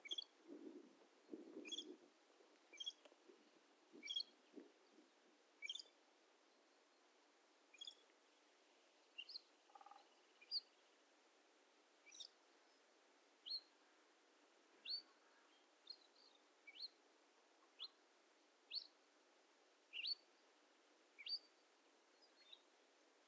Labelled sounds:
Great Grey Shrike (Lanius excubitor)
- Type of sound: song
- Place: Oder-Spree (near Spreenhagen), Brandenburg, Germany
- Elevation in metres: 40
- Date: 2020-03-29 08:11